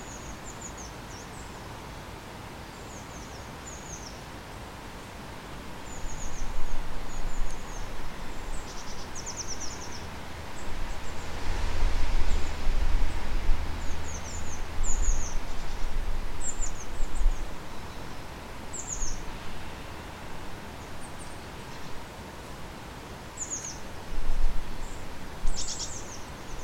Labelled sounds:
Eurasian Blue Tit (Cyanistes caeruleus)
- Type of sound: call